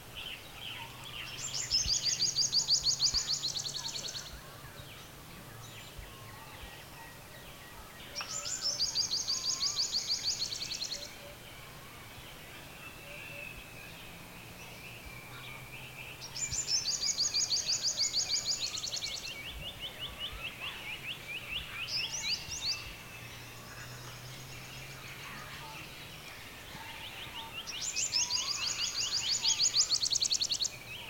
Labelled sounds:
Purple Sunbird (Cinnyris asiaticus)
- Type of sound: song
- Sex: male
- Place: Sabsadao Station, Thablan National Park, Thailand
- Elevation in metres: 280
- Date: 2014-03-11 07:00
- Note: One along dirt road north of ranger station